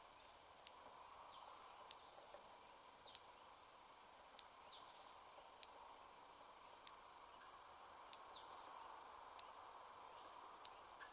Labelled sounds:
Great Spotted Woodpecker (Dendrocopos major)